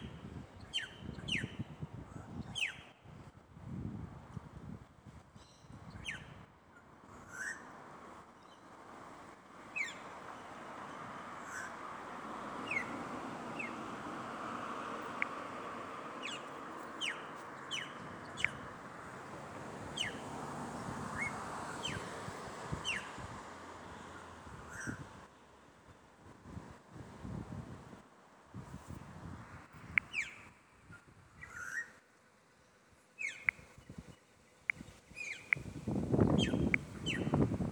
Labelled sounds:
Australasian Figbird (Sphecotheres vieilloti)
- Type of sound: song